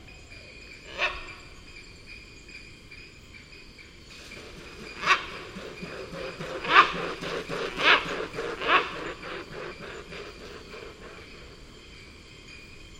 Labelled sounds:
Knobbed Hornbill (Rhyticeros cassidix)
- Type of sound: call
- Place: Sulawesi: Tangkoko hills, Indonesia
- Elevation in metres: 90
- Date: 2017-07-30 09:00